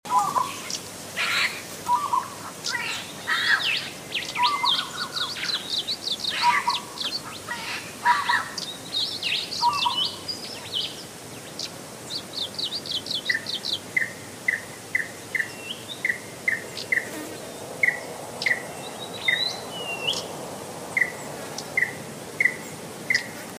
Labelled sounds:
Kamchatka Leaf Warbler (Phylloscopus examinandus)
- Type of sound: call, song
- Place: Broome Bird Observatory, Western Australia, Australia
- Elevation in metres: 20
- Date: 2016-02-14 08:00
- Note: Possible Kamchatka Leaf Warbler, but unfamiliar with calls of Phylloscopus. [ID resolved - Kamchatka Leaf Warbler]